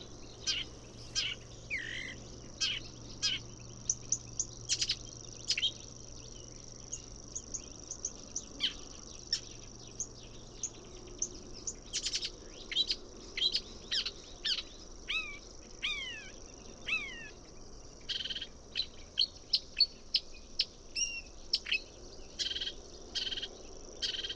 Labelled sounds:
Marsh Warbler (Acrocephalus palustris)